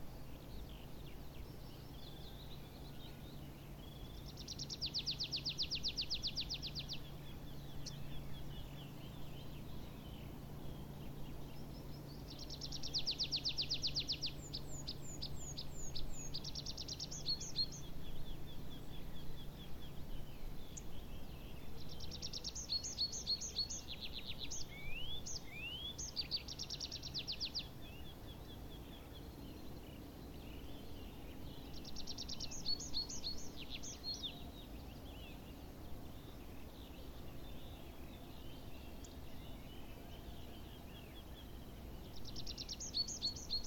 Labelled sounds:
Tree Pipit (Anthus trivialis)
- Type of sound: song